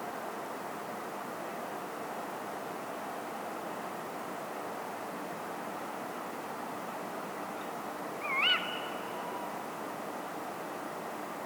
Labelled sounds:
Tawny Owl (Strix aluco)
- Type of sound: call